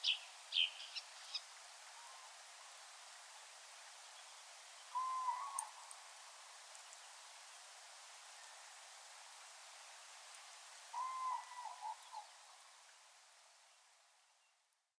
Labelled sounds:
Marsh Warbler (Acrocephalus palustris)
- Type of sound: song